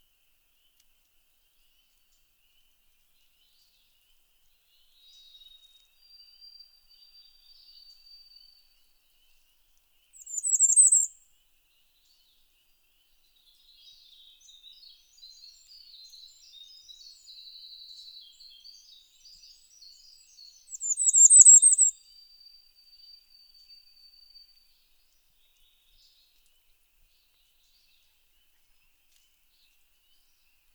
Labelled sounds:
Bay-breasted Warbler (Setophaga castanea)
- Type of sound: song